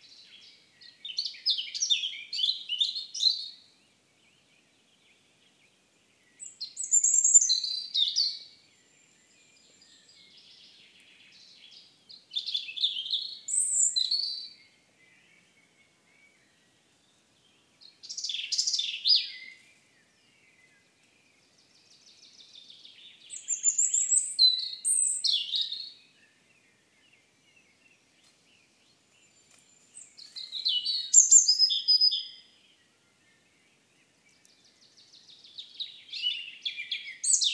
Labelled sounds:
European Robin (Erithacus rubecula)
- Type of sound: song